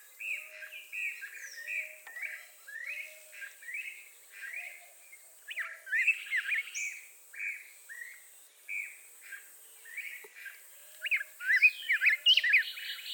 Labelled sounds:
Yellow Grosbeak (Pheucticus chrysopeplus)
- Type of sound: song